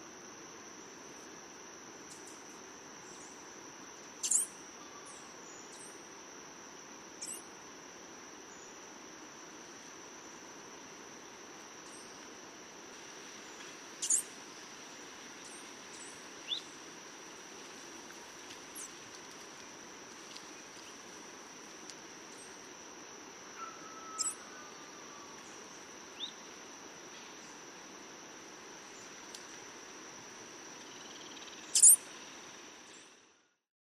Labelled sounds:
Swallow Tanager (Tersina viridis)
- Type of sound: call